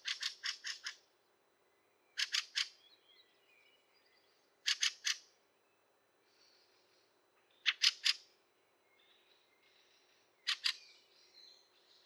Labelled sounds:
Fieldfare (Turdus pilaris)
- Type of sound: call